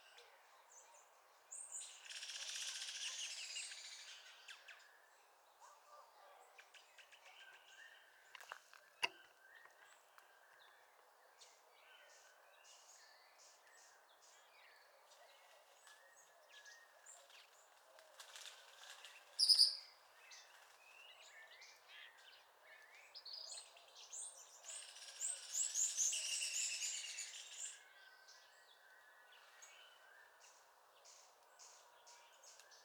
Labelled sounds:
White-throated Towhee (Melozone albicollis)
- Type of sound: call